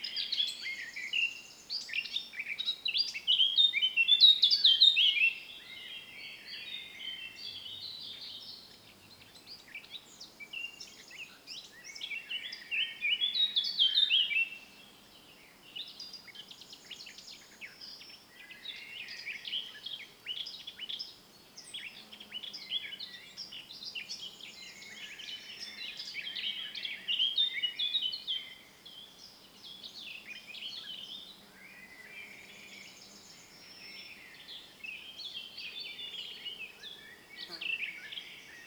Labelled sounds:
Eurasian Blackcap (Sylvia atricapilla)